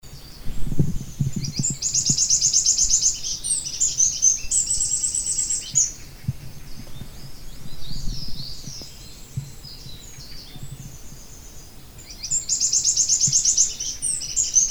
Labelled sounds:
Eurasian Wren (Troglodytes troglodytes)
- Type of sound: song
- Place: Lerik, Ardabil Province, Azerbaijan
- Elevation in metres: 1500
- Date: 2018-04-24 09:00